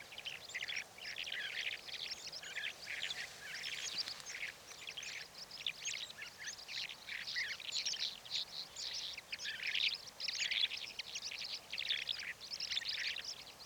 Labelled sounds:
Calandra Lark (Melanocorypha calandra)